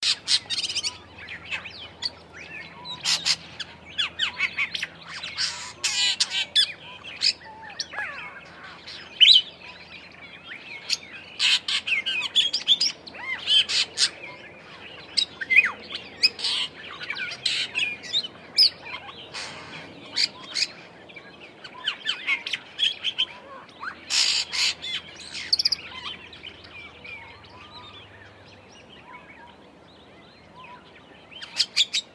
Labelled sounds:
Black-bellied Starling (Notopholia corusca)
- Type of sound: imitation, song
- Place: Port Alfred, Western District, Eastern Cape, South Africa
- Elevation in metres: 20
- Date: 2017-09-03 08:00